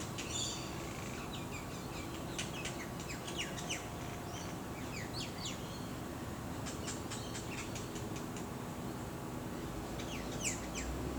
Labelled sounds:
Common Myna (Acridotheres tristis)